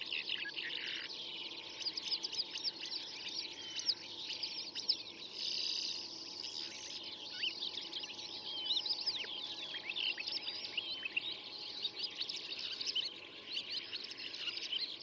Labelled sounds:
Calandra Lark (Melanocorypha calandra)